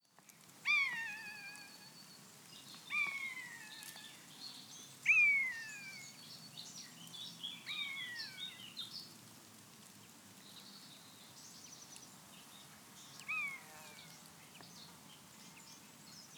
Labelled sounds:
Common Buzzard (Buteo buteo)
- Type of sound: flight call
- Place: Cordes-sur-Ciel, Tarn, Occitanie, France
- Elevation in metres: 280
- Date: 2020-04-04 15:00